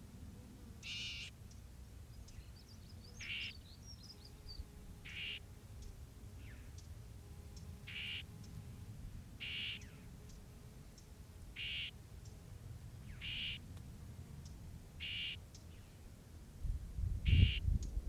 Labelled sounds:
Common Whitethroat (Curruca communis)